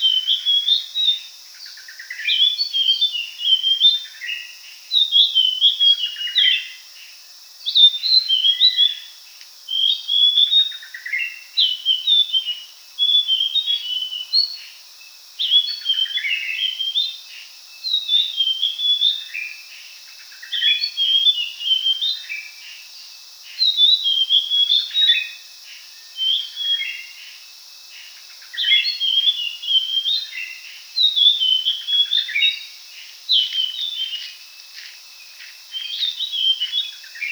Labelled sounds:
Forest Robin (Stiphrornis erythrothorax)
- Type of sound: song